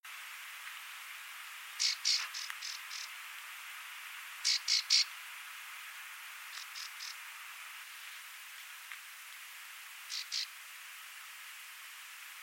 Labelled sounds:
Drakensberg Prinia (Prinia hypoxantha)
- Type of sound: call
- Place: Barkly East, Drakensberg District, Eastern Cape, South Africa
- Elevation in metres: 2000
- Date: 2016-03-19 09:00
- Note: Bird seen calling from a low bush